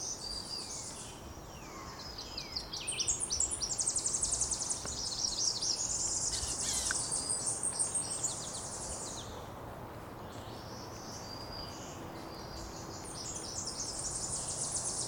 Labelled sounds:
Black-throated Green Warbler (Setophaga virens)
- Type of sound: song